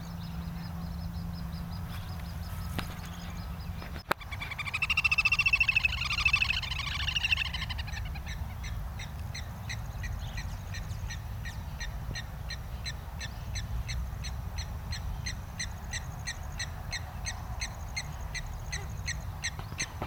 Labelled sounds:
Little Grebe (Tachybaptus ruficollis)
- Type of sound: call